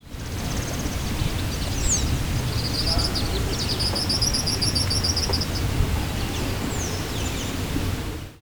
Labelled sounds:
Tropical Kingbird (Tyrannus melancholicus)
- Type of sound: song
- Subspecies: melancholicus
- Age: adult
- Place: Floresta Estadual Edmundo Navarro de Andrade (FEENA), Rio Claro, São Paulo, Brazil
- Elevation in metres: 650
- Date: 2019-10-01 09:30